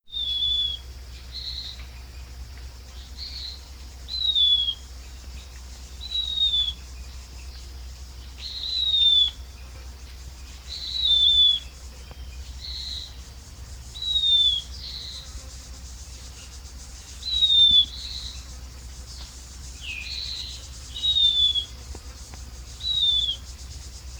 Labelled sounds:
Unicolored Antwren (Myrmotherula unicolor)
- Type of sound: song
- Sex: male
- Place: Mata do Pessetti, Morro Grande, Santa Catarina, Brazil
- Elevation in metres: 80
- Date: 2014-12-16 07:30